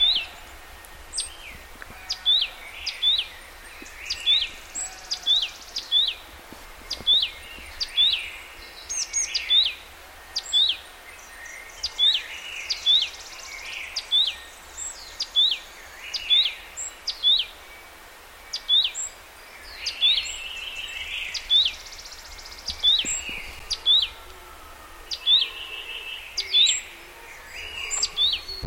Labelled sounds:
Rufous-vented Tit (Periparus rubidiventris)
- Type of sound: call